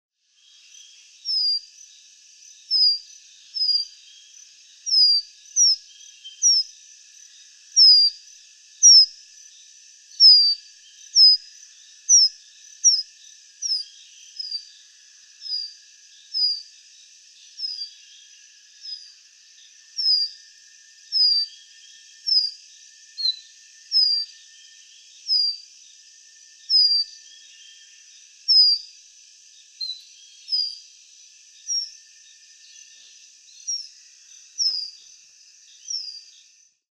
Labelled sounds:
Arnot's Chat (Myrmecocichla arnotti)
- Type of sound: song
- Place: Lukusuzi NP, Eastern province, Zambia
- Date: 2017-12-08 05:00